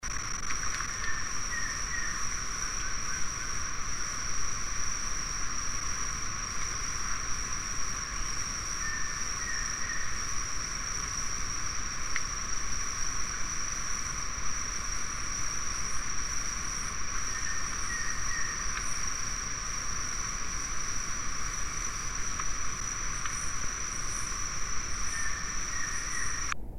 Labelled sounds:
White-bellied Antpitta (Grallaria hypoleuca)
- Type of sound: song
- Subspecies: hypoleuca
- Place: Colombia Reserva La Forzosa (Vereda Roble arriba), Anori, Antioquia, Colombia
- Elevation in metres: 1800
- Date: 2000-06-03 12:00